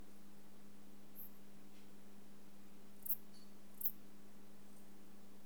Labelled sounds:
Ortega's Saddle Bush-cricket (Lluciapomaresius ortegai)
- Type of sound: calling song
- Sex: male
- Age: adult
- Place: Cuenca, Sta. Maria del Val, n. Cuenca, Spain
- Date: 1984-08-27
- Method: studio recording
- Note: Filename: uror8403_250.wav; light: position-detection lamp; tape no.: R84-6; Mikroentfernung 10 cm